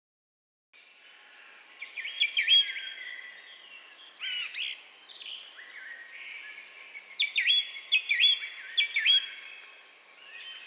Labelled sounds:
Song Thrush (Turdus philomelos)
- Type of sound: song
- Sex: male
- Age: adult
- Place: Hagenheimer Wald near Hofstetten, Landsberg /Lech, Oberbayern, Bayern, Germany
- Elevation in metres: 700
- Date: 2023-03-12 06:47
- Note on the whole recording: Grey sky and little snow flurry. In this recording two Songthrushes answer each other. In 00:43, 03:30 and 05:26 the Songthrush in the background and that in the foreground sing the same main motive directly one behind the other. Subsong of the Thrush in the foreground between 01:30 and 02:50 and again between 03:43 and 04:07. At 05:30 shortly a Hawfinch